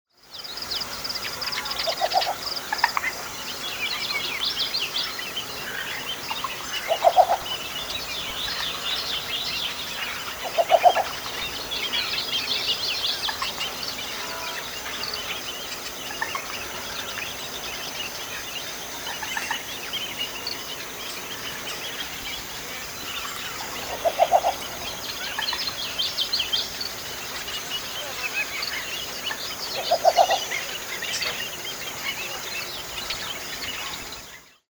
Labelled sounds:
Least Bittern (Ixobrychus exilis)
- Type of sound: song
- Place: McDonald Rd, Niland, Imperial County, California, United States
- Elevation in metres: -70
- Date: 2020-07-09 05:31